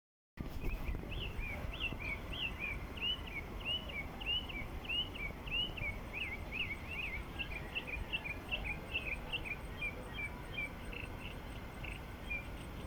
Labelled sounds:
African Thrush (Turdus pelios)
- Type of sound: song
- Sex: male
- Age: adult
- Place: University Campus, Maiduguri, Borno, Nigeria
- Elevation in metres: 340
- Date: 2021-05-10 17:30